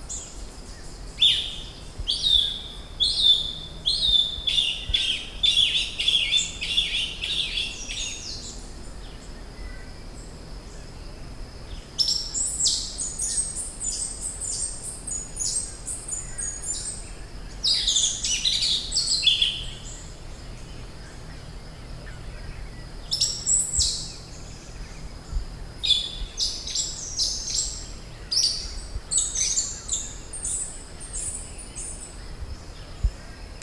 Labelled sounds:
Yellow-legged Thrush (Turdus flavipes)
- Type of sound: song